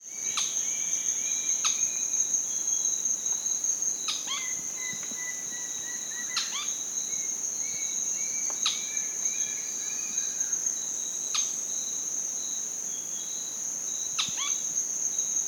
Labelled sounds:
Olive-backed Foliage-gleaner (Automolus infuscatus)
- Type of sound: call
- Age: adult
- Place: Cabo Frio camp -- Biological Dynamics of Forest Fragments Project, Brazil
- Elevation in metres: 140
- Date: 2018-06-30 06:00